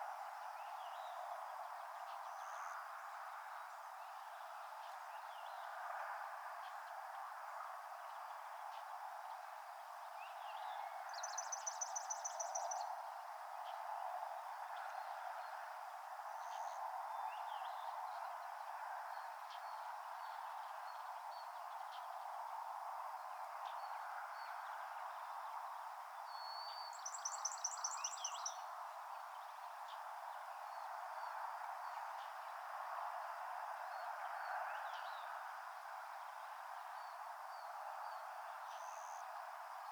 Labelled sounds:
Bachman's Sparrow (Peucaea aestivalis)
- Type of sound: song